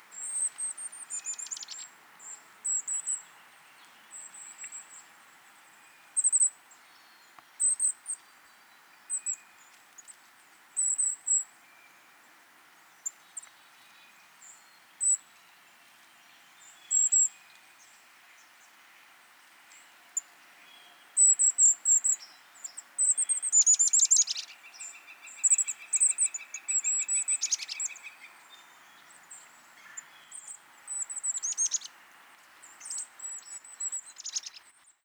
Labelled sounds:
Golden-crowned Kinglet (Regulus satrapa)
- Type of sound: call
- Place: Lower Moreland (near Bryn Athyn), Montgomery County, Pennsylvania, United States
- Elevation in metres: 60
- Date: 2024-04-07 10:22